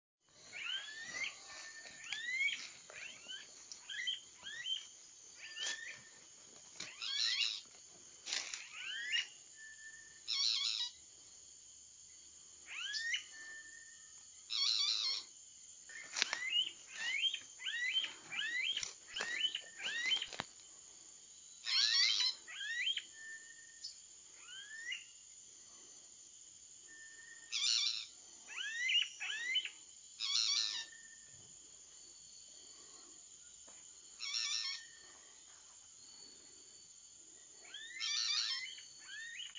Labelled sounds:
Smooth-billed Ani (Crotophaga ani)
- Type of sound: song
- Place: Leticia, Amazonas, Colombia
- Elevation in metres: 100
- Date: 2022-09-04 16:30